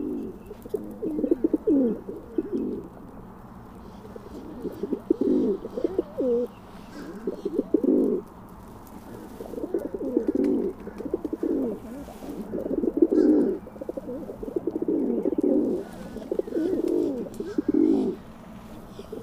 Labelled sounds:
Rock Dove (Columba livia)